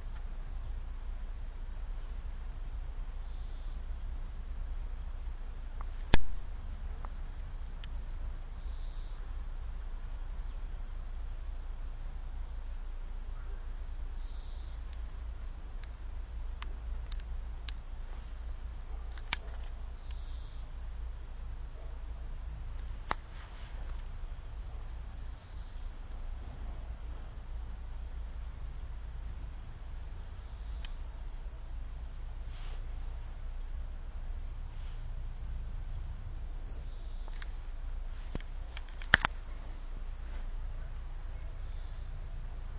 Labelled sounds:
Coal Tit (Periparus ater)